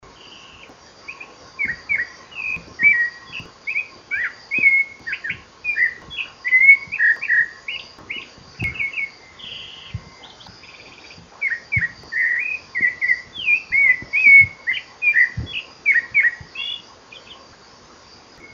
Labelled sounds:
Rufous-bellied Thrush (Turdus rufiventris)
- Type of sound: song
- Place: Calilegua, Jujuy, Argentina
- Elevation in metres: 640
- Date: 2006-11-22 17:30